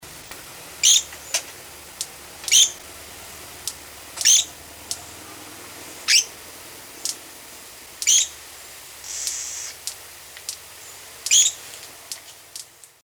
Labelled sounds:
Serra do Mar Tyrannulet (Phylloscartes difficilis)
- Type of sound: call, mechanical sounds
- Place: Itatiaia National Park. Agulhas Negras road, Brazil
- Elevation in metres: 1800
- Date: 1997-05-09 12:02